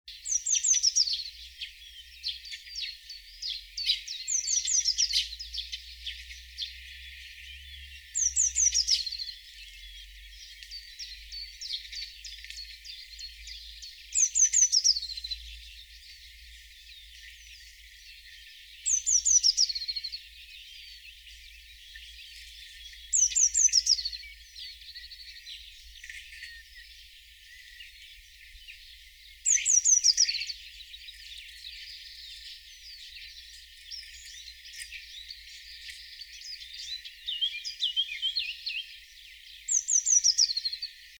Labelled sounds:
Eurasian Blue Tit (Cyanistes caeruleus)
- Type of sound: song
- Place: Gedser, Danmarksgade, Denmark
- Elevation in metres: 8
- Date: 2017-05-21 06:04
- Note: Low frequency cut away due to noise using Audition